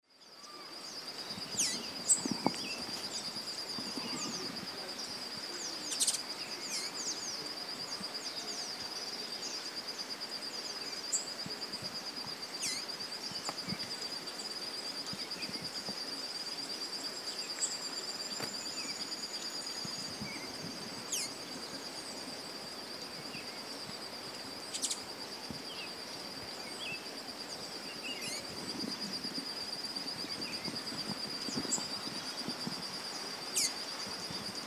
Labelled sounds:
Blue-grey Tanager (Thraupis episcopus)
- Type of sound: call
- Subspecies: quaesita
- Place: Maldonado, Carchi, Ecuador
- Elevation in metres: 1900
- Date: 2014-08-23 17:30